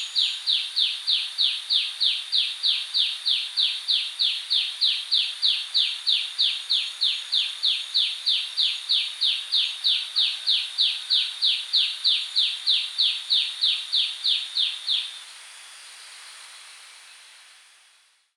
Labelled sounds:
Little Spiderhunter (Arachnothera longirostra)
- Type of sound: song